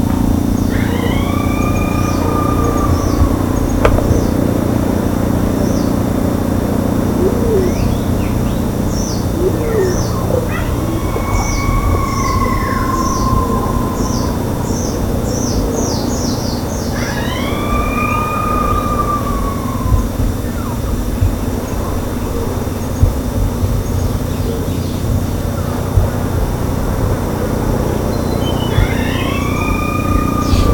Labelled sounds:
Philippine Megapode (Megapodius cumingii)
- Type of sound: song